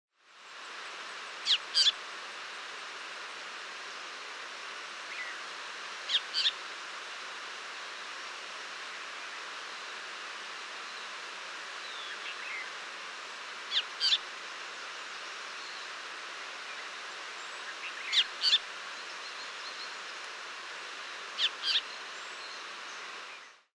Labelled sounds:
Black Bulbul (Hypsipetes leucocephalus)
- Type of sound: call
- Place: Lower Mandala road, Arrunachal Pradesh, India
- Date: 2018-04-06 06:00
- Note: Quite some river noise